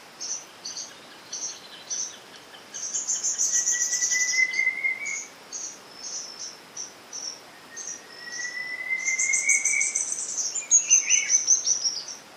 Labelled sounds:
Pallid Spinetail (Cranioleuca pallida)